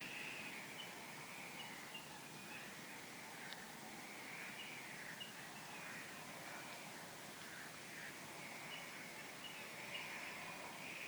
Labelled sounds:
Water Rail (Rallus aquaticus)
- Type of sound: song
- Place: Ostholstein (near Stockelsdorf), Schleswig-Holstein Curauer Moor Südwest, Germany
- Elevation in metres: 20
- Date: 2018-06-05 00:15